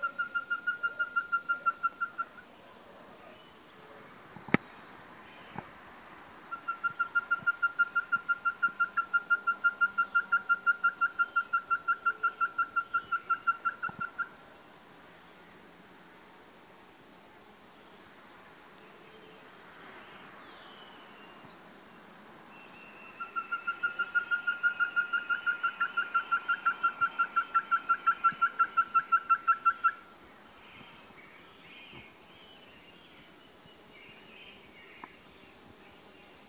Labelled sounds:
Pacific Pygmy Owl (Glaucidium peruanum)
- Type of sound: song